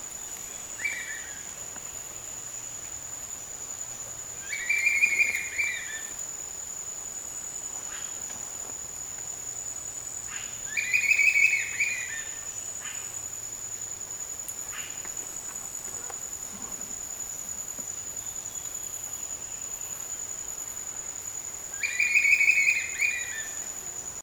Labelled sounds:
Bright-rumped Attila (Attila spadiceus)
- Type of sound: song